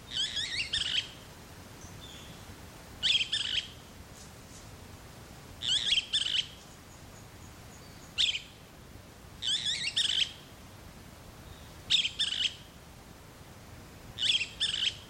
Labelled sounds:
Boat-billed Flycatcher (Megarynchus pitangua)
- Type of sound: Insistent singing